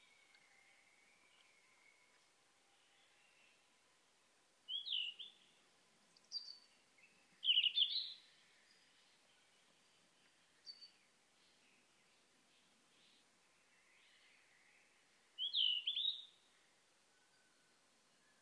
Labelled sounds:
Yellow-rumped Flycatcher (Ficedula zanthopygia)
- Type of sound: song